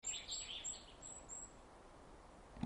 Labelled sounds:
Common Firecrest (Regulus ignicapilla)
- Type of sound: call
- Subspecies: ignicapilla
- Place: Värsnäsparkeringen, Värsnäs, Kalmar, Kalmar län, Sweden
- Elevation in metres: 10
- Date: 2019-03-31 16:00